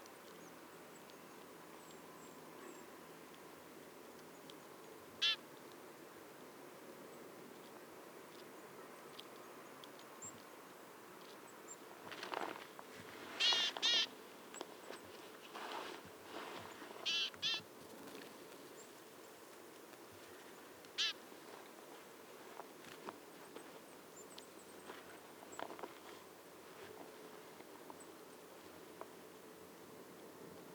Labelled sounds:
Willow Tit (Poecile montanus)
- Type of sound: call